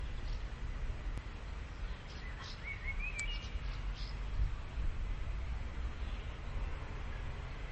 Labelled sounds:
Common House Martin (Delichon urbicum)
- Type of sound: call, flight call
- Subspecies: urbicum
- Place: Kowalski Leszek. Usługi transportowe (near Kęty), Powiat oświęcimski, Małopolskie, Poland
- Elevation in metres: 280
- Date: 2021-05-19 14:41